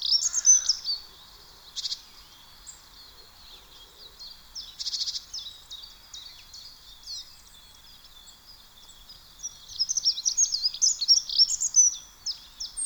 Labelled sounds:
Dunnock (Prunella modularis)